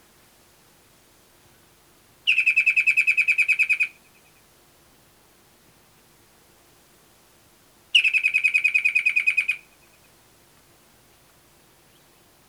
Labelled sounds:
Equatorial Antpitta (Grallaria saturata)
- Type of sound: alarm call